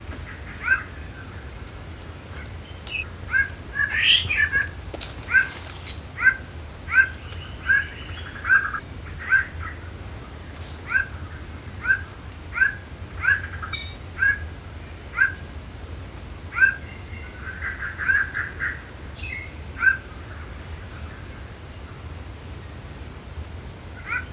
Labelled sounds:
Xavier's Greenbul (Phyllastrephus xavieri)
- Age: adult
- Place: Minziro, Missenyi, Kagera Region, Tanzania
- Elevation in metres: 1200
- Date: 2021-07-30 17:30
- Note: The birds was singing on the undergrowth of the forest and we saw the movements